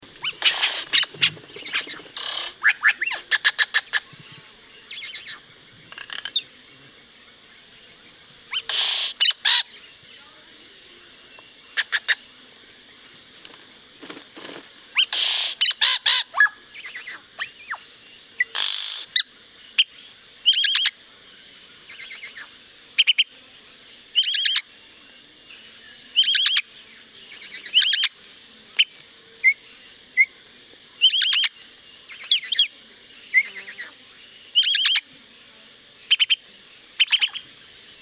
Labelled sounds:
Yellow-rumped Cacique (Cacicus cela)
- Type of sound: call, imitation, song
- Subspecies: cela
- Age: adult
- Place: Barba Azul Nature Reserve, Beni, Bolivia
- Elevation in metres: 150
- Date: 2021-11-13 17:03
- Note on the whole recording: primarily one male, eventually two males vocalizing while leaning forward with much wing shaking at a small colony in palm trees with six nests and up to four females at once; much mimicry that I don't recognize, and some that I do, such as Squirrel Cuckoo (e.g., 5:46 + several times), Great Kiskadee, and Ash-throated Crake; after 1:35 calls while chasing a Yellow-headed Caracara